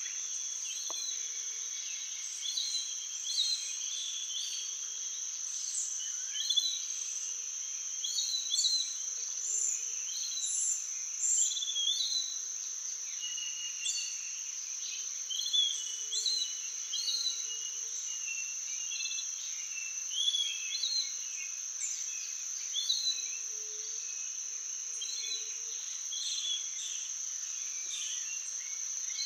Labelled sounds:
Piratic Flycatcher (Legatus leucophaius)
- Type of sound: song